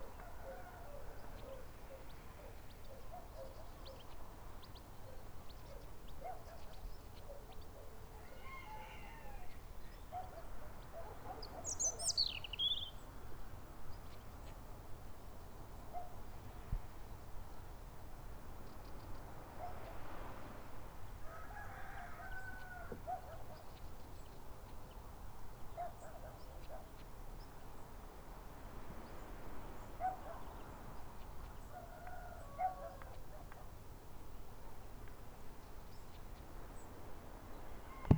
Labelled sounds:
European Robin (Erithacus rubecula)